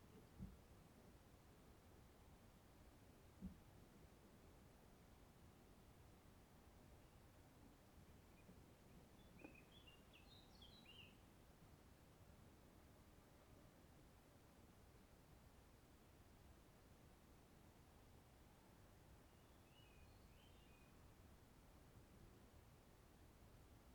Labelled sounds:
Common Chiffchaff (Phylloscopus collybita)